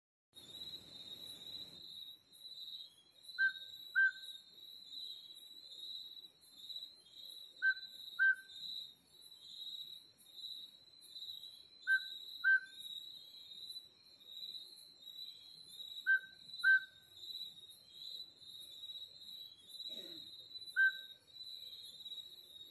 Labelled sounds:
Mountain Scops Owl (Otus spilocephalus)
- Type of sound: call
- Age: adult
- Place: Trashi Yantse, Bhutan
- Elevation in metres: 1500
- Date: 2021-05-09 13:00